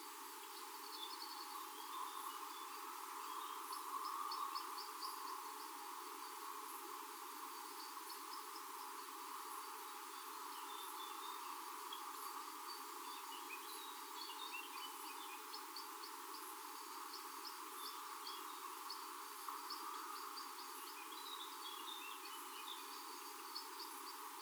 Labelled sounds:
Common Blackbird (Turdus merula)